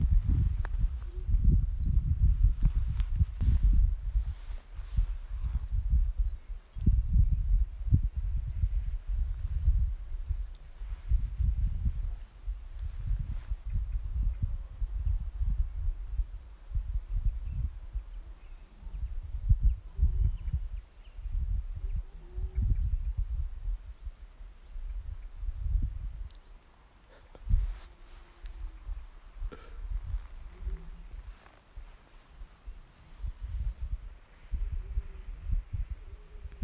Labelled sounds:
Yellow-browed Warbler (Phylloscopus inornatus)
- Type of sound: call
- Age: juvenile
- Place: Christiansø, Ertholmene, Capital Region of Denmark, Denmark
- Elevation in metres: 10
- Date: 2021-10-08 17:50
- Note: Ringed and released in a bush. It immediately started calling. Only minimal editing of the record